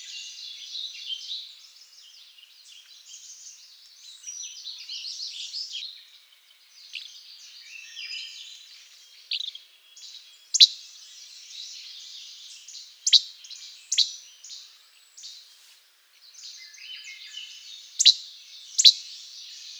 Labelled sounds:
Least Flycatcher (Empidonax minimus)
- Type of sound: song